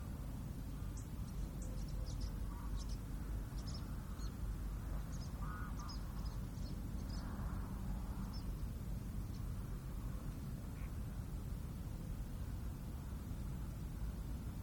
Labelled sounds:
Barn Swallow (Hirundo rustica)
- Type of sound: call, flight call
- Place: Region Hannover (near Uetze), Niedersachsen, Germany
- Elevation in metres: 50
- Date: 2021-08-12 06:45
- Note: Tascam DR-05X – recording not modified. Unattended NocMiG recording